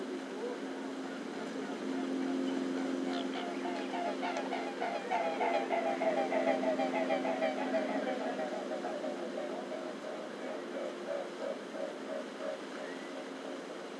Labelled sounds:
Mute Swan (Cygnus olor)
- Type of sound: call, flight call, wing beats
- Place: Knott End-on-Sea, Fylde, Lancashire, England, United Kingdom
- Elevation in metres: 0
- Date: 2012-10-26 09:00